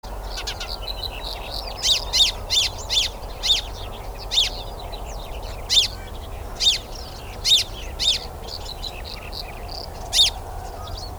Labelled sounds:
House Sparrow (Passer domesticus)
- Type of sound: call
- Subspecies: bactrianus
- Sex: female
- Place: Kazminwody, Saryagash District, South Kazakhstan, Kazakhstan
- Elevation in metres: 360
- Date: 2014-05-13 05:00